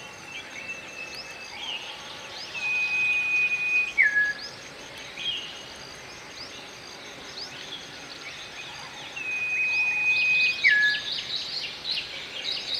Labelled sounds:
Common Iora (Aegithina tiphia)
- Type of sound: song